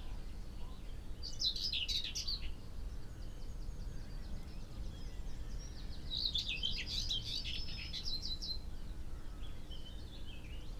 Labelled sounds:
Common Whitethroat (Curruca communis)
- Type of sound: song